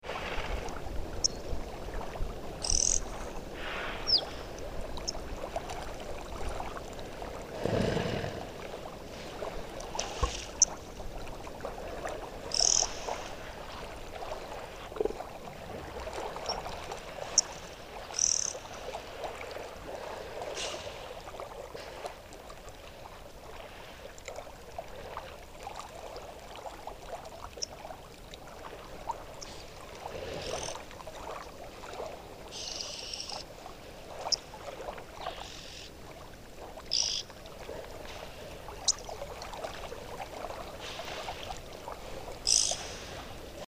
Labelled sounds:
Red-billed Oxpecker (Buphagus erythrorynchus)
- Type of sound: Call
- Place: South Luangwa National Park Mushilashi, Zambia
- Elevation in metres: 520
- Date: 2006-09-19 13:00